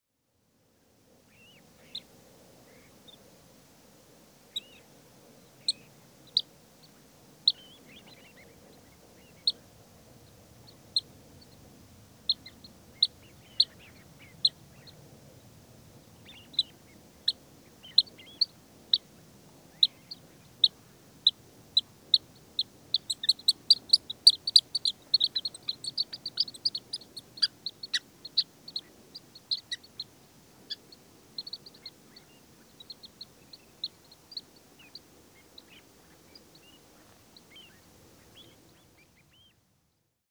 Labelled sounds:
Kentish Plover (Charadrius alexandrinus)
- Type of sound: call, flight call
- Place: Jiuduansha Wetland National Nature Reserve, Shanghai, China
- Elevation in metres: 0
- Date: 2023-09-07 18:16